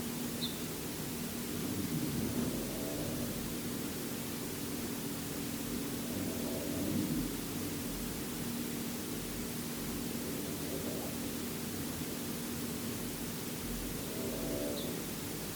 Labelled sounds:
Ortolan Bunting (Emberiza hortulana)
- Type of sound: call, flight call, nocturnal flight call
- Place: Abrantes NFC1, Portugal
- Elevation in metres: 160
- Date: 2018-09-06 03:00